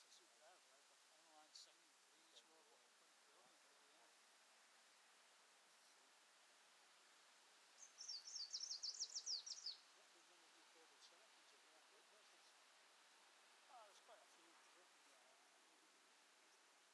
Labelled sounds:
Greenish Warbler (Phylloscopus trochiloides)
- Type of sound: song